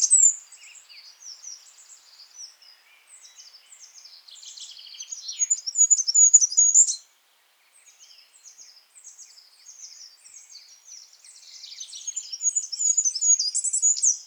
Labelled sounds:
Goldcrest (Regulus regulus)
- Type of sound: song